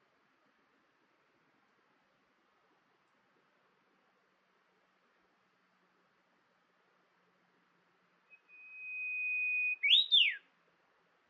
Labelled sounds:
Brown-flanked Bush Warbler (Horornis fortipes)
- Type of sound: song